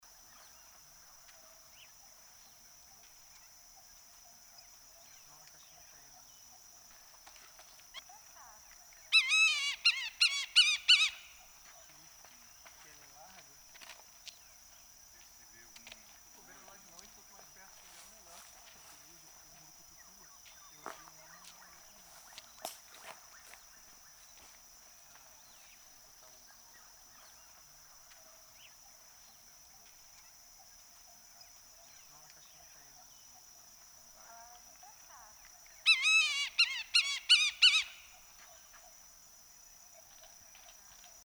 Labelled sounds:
White-tailed Hawk (Geranoaetus albicaudatus)
- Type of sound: call
- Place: Estação Ecológica Estadual de Guaxindiba, São Francisco de Itabapoana, Rio de Janeiro, Brazil
- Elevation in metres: 40
- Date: 2016-11-12 17:02